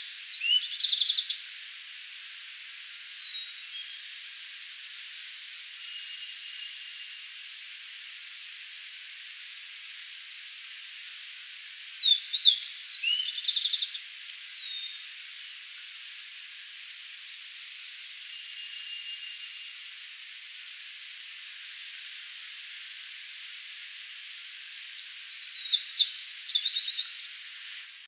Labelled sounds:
Sooty Fox Sparrow (Passerella unalaschcensis)
- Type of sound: song